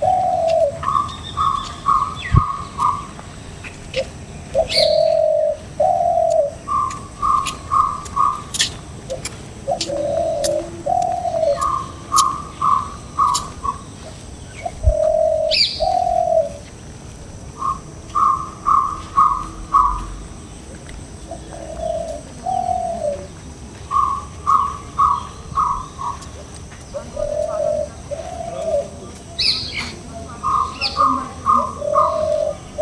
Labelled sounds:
Jungle Owlet (Glaucidium radiatum)
- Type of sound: call